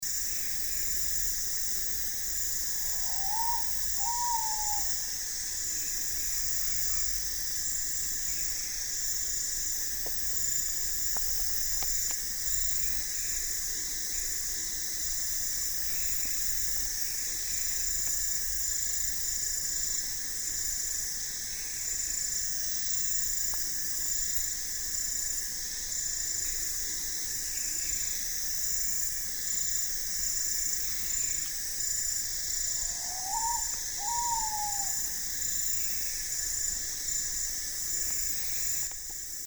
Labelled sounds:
Sula Pitta (Erythropitta dohertyi)
- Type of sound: song
- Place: north-east of Kawalu, Peleng (site 2), Indonesia
- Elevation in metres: 40
- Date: 2011-06-26 09:00
- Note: 'Sula Pitta'. The taxonomy of the erythrogaster group may need revision - more than one species may be involved. Vocalisations differ more between taxa currently included in E. erythrogaster than they do between, for example, the recently split 'banded' pittas of the Greater Sunda region. Typical song phrases